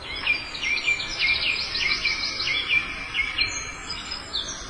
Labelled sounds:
Song Thrush (Turdus philomelos)
- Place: Cadzand, Sluis, Zeeland, Netherlands
- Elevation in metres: 0
- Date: 2014-03-02 06:00
- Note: Habitat: large deciduous still leafless trees in rural area in s-w corner of Zeeuws-Vlaanderen, The Netherlands. Canal nearby. Part of dawn chorus. Thanks to Hannu Varkki for help with ID!